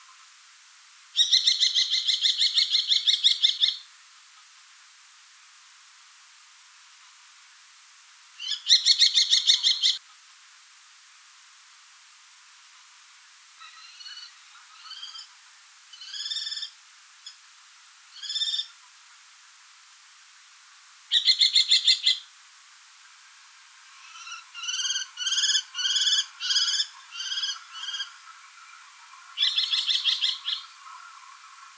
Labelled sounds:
Common Kestrel (Falco tinnunculus)
- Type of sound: call
- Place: Castiglione della Pescaia, Provincia di Grosseto, Toscana, Italy
- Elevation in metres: 0
- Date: 2013-12-10 16:30